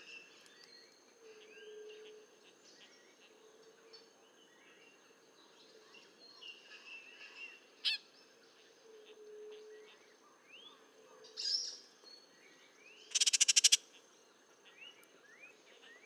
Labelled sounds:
Streak-backed Oriole (Icterus pustulatus)